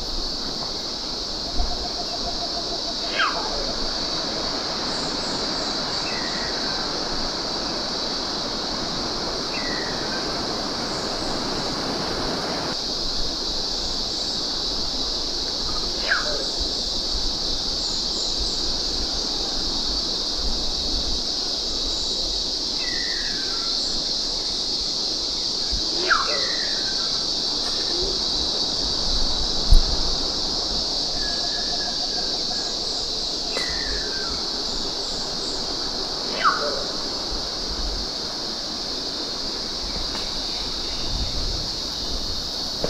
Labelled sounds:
Giant Coua (Coua gigas)
- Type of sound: song